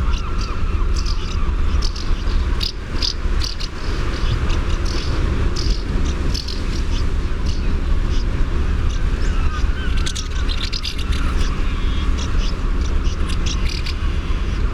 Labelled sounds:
Common House Martin (Delichon urbicum)